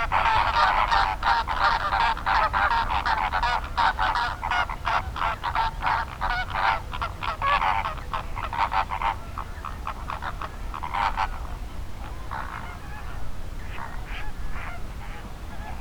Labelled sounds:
Greater Flamingo (Phoenicopterus roseus)
- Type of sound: call